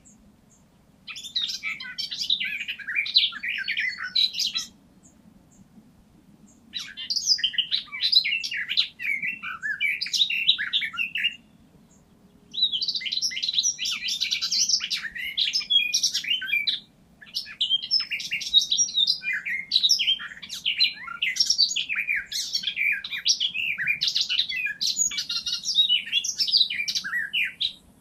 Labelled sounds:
Barred Warbler (Curruca nisoria)
- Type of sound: song